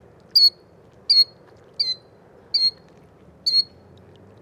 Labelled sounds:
Killdeer (Charadrius vociferus)
- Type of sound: alarm call
- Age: adult
- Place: Okanagan-Similkameen, British Columbia, Canada
- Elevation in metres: 280
- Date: 2000-07-31 06:00
- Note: alarm with young, to recordist